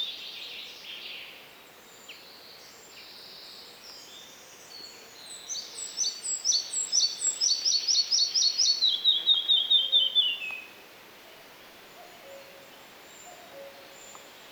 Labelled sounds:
Red-breasted Flycatcher (Ficedula parva)